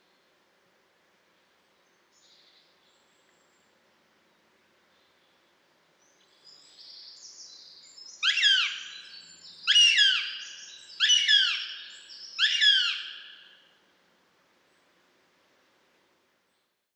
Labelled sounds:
Northern Goshawk (Accipiter gentilis)
- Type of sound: begging call